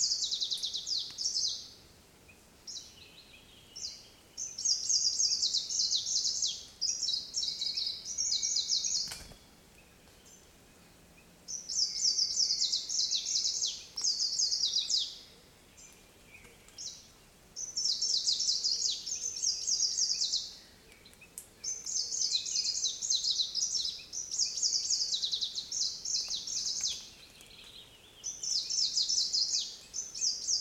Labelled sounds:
Greenish Warbler (Phylloscopus trochiloides)
- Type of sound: song